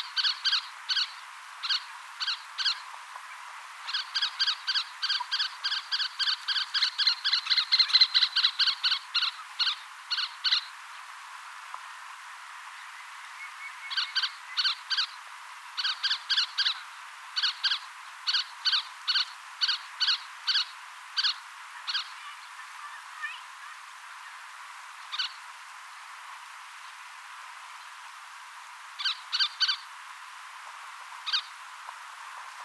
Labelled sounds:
Little Tern (Sternula albifrons)
- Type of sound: call